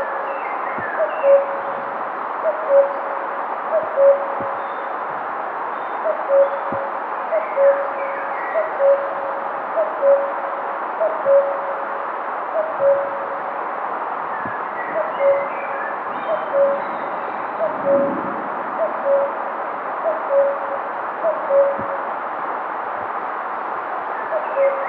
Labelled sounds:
Common Cuckoo (Cuculus canorus)
- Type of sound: song